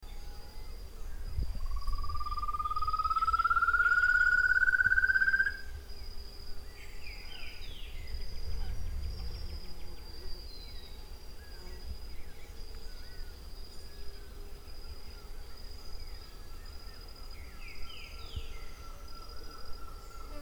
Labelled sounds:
Rufous-tailed Antthrush (Chamaeza ruficauda)
- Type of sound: song
- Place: Forestal Belga (Cruce Caballero), San Pedro, Misiones, Argentina
- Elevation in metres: 420
- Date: 2019-10-19 10:00
- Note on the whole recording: BLL533-66 "AVES ARGENTINAS/AOP Inventario Fauna"